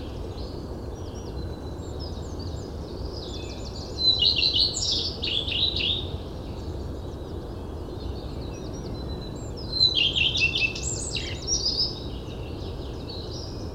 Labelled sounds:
Common Redstart (Phoenicurus phoenicurus)
- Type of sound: song